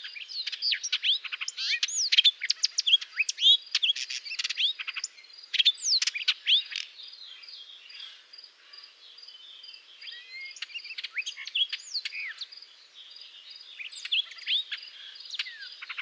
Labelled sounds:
Hooded Oriole (Icterus cucullatus)